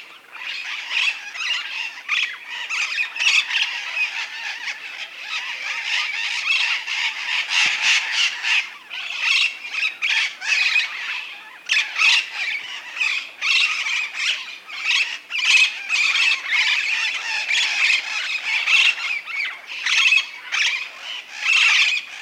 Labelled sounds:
Slender-billed Parakeet (Enicognathus leptorhynchus)